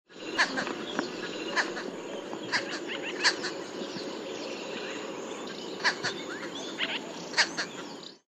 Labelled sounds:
Arrow-marked Babbler (Turdoides jardineii)
- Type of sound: call
- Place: Cheetah Inn area, Hoedspruit, Limpopo, South Africa
- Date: 2013-02-12 07:00